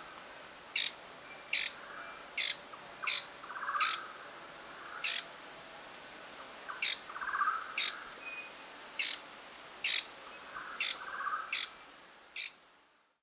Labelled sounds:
Sunda Bush Warbler (Horornis vulcanius)
- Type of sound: call